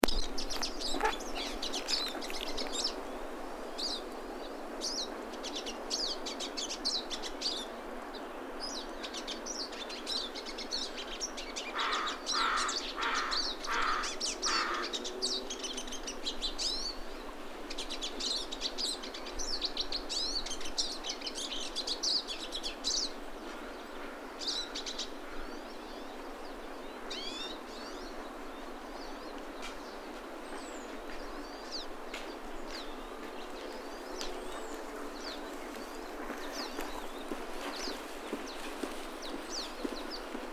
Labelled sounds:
Pine Siskin (Spinus pinus)
- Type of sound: imitation, song
- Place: Anderson Hill, Oak Bay, Vancouver Island, BC, Canada
- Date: 2013-04-22 09:19